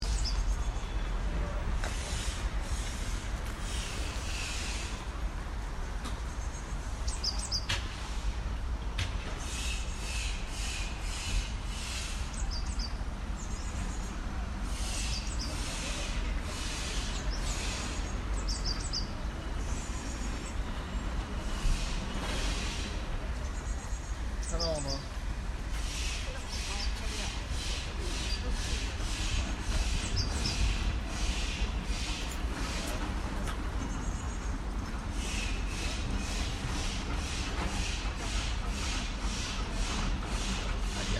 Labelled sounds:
Japanese Tit (Parus minor)
- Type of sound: call, song
- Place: Shanghai High School, China
- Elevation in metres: 10
- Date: 2019-04-26 16:30